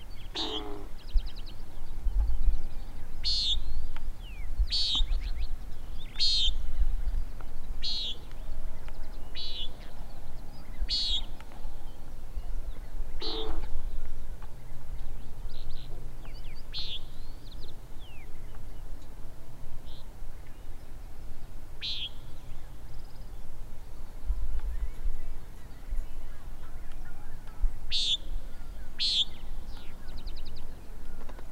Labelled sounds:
Common Nighthawk (Chordeiles minor)
- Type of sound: song